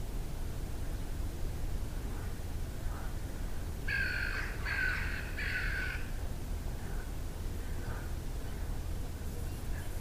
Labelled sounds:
Western Jackdaw (Coloeus monedula)
- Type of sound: call
- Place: 's-Gravenzande, Westland, Zuid-Holland, Netherlands
- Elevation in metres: 0
- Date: 2021-06-13 08:11